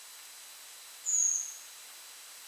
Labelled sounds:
Redwing (Turdus iliacus)
- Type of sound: nocturnal flight call
- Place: Hov, Uppsala, Uppsala län, Sweden
- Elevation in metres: 30
- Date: 2021-09-29 02:49